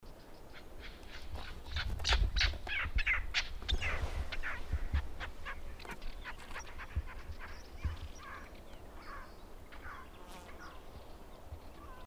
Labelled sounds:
Red-legged Partridge (Alectoris rufa)
- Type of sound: alarm call
- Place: Sant Salvador de les Espases, Spain
- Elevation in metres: 200
- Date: 2009-04-14 11:30